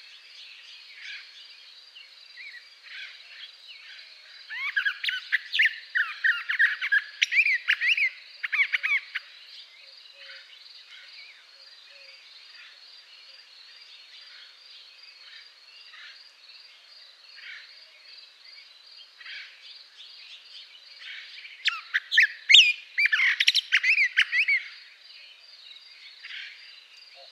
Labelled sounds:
Curve-billed Thrasher (Toxostoma curvirostre)
- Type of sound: song